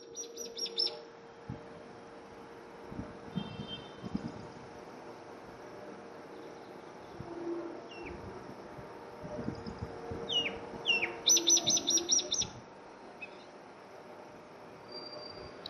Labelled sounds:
Common Myna (Acridotheres tristis)
- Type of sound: call
- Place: Bhusawal, Jalgaon, Maharashtra, India
- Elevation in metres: 220
- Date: 2016-09-21